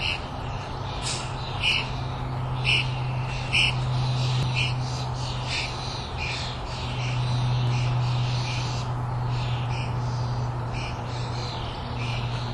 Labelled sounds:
Common Starling (Sturnus vulgaris)
- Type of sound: call